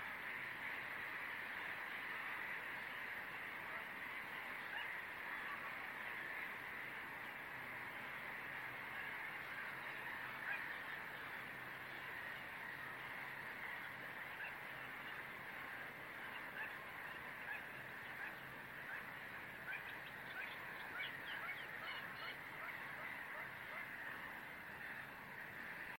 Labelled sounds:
Little Crake (Zapornia parva)
- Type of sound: song